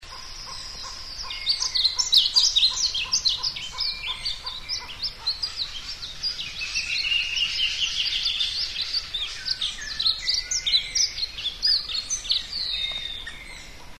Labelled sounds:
Painted Bunting (Passerina ciris)
- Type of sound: song
- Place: Bonampak, Chiapas, Mexico
- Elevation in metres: 380
- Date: 2003-04-10 10:45
- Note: ID certainty 80%, bird not seen